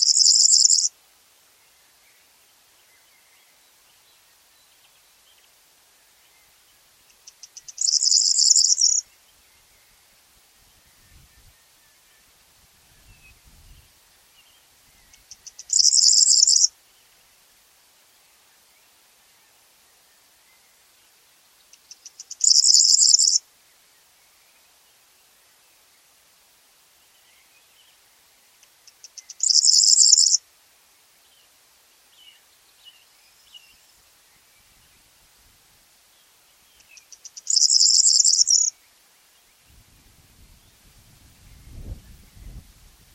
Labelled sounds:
Corn Bunting (Emberiza calandra)
- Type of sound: song